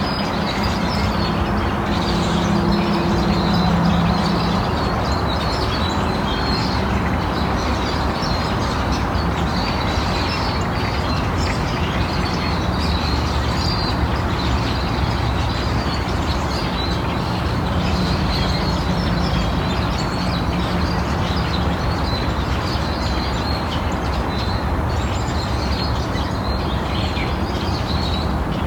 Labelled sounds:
Rusty Blackbird (Euphagus carolinus)
- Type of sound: call